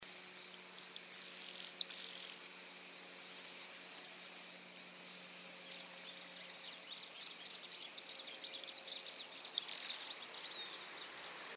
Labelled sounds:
Yellow-browed Sparrow (Ammodramus aurifrons)
- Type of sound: song
- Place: Ponta Negra, Manaus, Amazonas State, Brazil
- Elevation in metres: 30
- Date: 1998-12-22 17:20
- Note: Hotel Tropical - perched on wall beside river